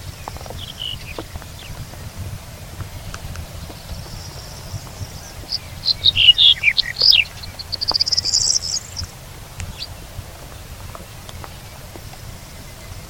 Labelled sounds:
Black-headed Bunting (Emberiza melanocephala)
- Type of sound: song